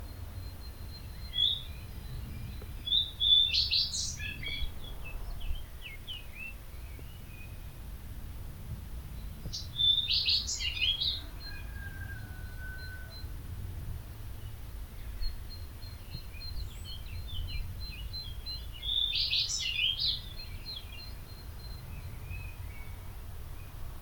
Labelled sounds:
Common Redstart (Phoenicurus phoenicurus)
- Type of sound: song
- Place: Brenzone (near Brenzone sul Garda), Provincia di Verona, Veneto, Italy
- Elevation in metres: 160
- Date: 2023-03-26 07:30